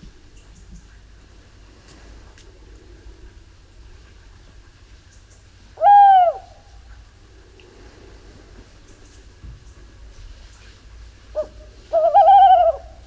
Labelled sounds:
Tawny Owl (Strix aluco)
- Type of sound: song